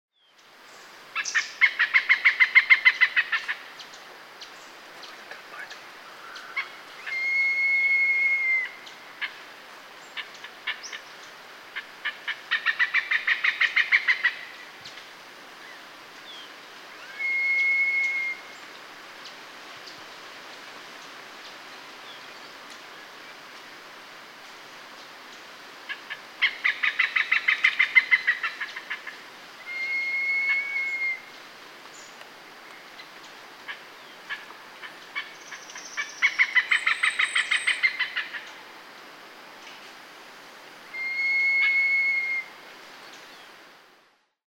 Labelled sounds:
Oriental Pied Hornbill (Anthracoceros albirostris)
- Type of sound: call
- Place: Corbett NP, Uttaranchal, India
- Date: 2019-04-09 16:00
- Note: Not sure if whistle is also of the Hornbill